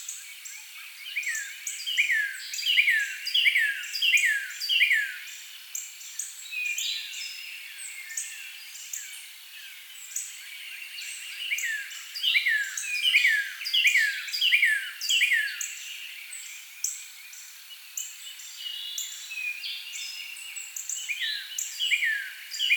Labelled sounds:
Northern Cardinal (Cardinalis cardinalis)
- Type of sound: song
- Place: Hendrix Habitat - Fairview, Williamson County, Tennessee, United States
- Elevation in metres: 260
- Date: 2020-05-30 05:30
- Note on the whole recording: Recorded using AudioMoth Rare version for Northern Cardinal